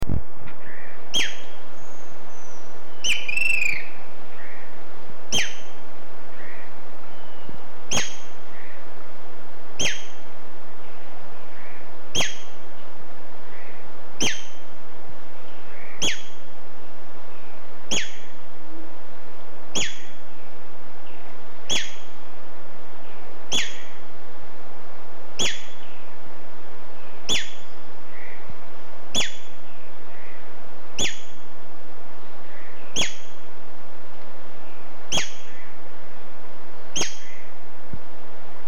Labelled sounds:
Russet-winged Spadebill (Platyrinchus leucoryphus)
- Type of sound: call
- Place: Reserva Ecológica de Guapiaçu, RJ, Brazil
- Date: 2007-06-05 14:45